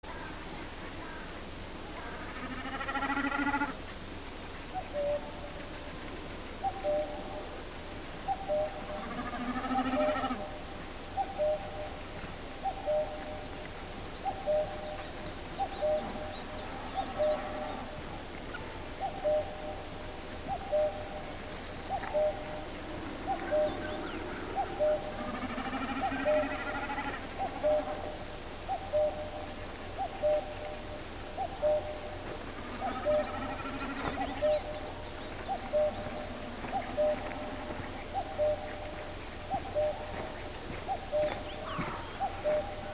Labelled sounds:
Common Cuckoo (Cuculus canorus)
- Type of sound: song
- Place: Khonuu, Momskiy Natsional'nyy Ulus, Respublika Sakha (Yakutiya), Russian Federation
- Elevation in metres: 200
- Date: 2021-06-07 04:00